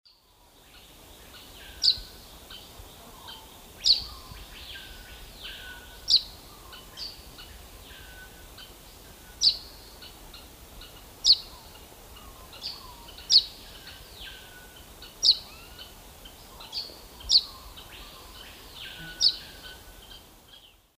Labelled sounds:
Social Flycatcher (Myiozetetes similis)
- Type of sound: call
- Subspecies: similis
- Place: Orellana: 'Maxus' road km 37 (27 km SSE Pompeya), Ecuador
- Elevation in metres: 275